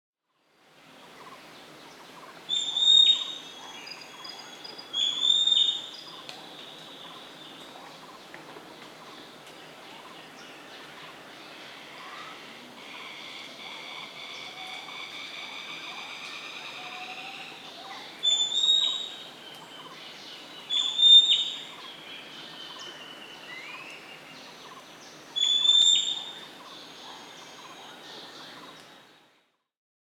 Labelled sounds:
Blyth's Hawk-Eagle (Nisaetus alboniger)
- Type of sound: song
- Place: Fraser's Hill, Pahang, Malaysia
- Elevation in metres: 1200
- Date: 2019-09-12 09:00